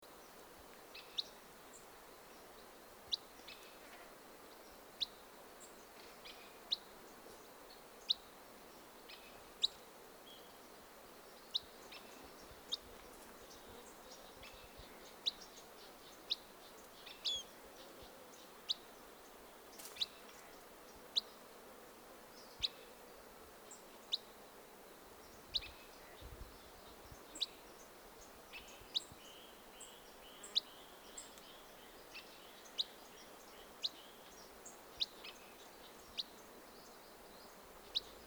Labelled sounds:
American Dusky Flycatcher (Empidonax oberholseri)
- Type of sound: call
- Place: Reserva Monte Mojino, Sonora, Mexico
- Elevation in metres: 320
- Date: 2013-12-17 09:30
- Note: Calling from riparian vegetation along the Rio Cuchujaqui